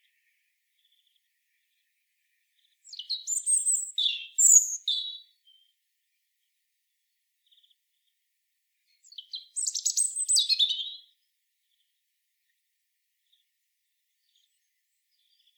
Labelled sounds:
European Robin (Erithacus rubecula)
- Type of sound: song